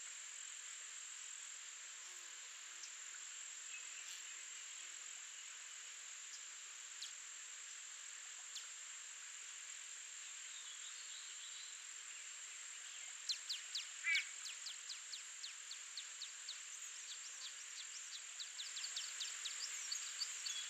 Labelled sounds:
Wine-throated Hummingbird (Selasphorus ellioti)